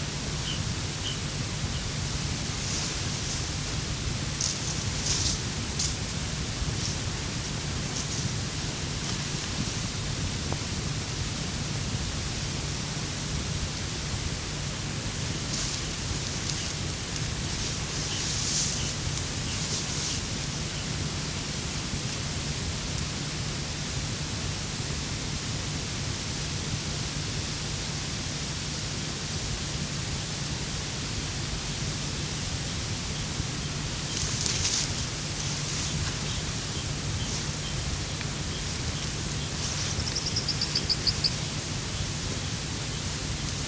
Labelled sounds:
Vilcabamba Tapaculo (Scytalopus urubambae)